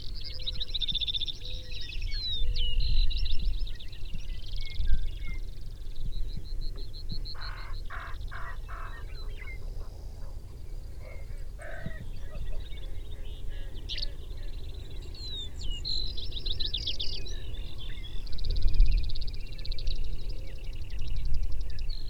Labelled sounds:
Brewer's Sparrow (Spizella breweri)